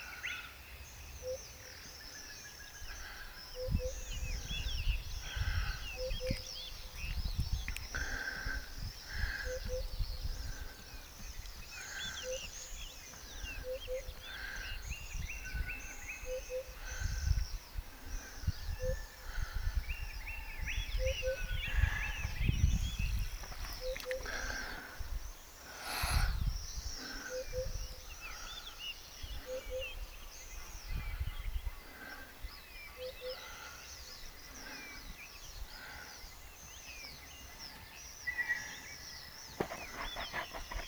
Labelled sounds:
African Hoopoe (Upupa africana)
- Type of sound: call